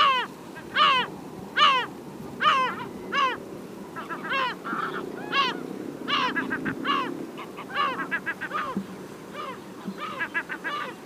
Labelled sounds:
Caspian Gull (Larus cachinnans)
- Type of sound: alarm call